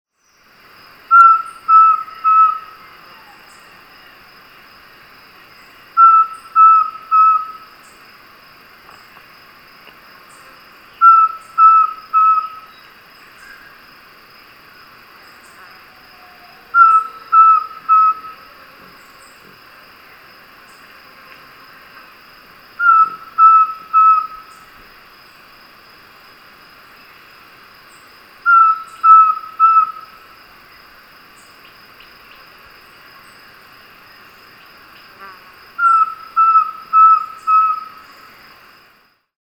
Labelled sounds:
East Brazilian Pygmy Owl (Glaucidium minutissimum)
- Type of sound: song
- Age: adult
- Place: RPPN Serra Bonita, Camacan, Bahia., Brazil
- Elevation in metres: 850
- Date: 2017-05-14 06:00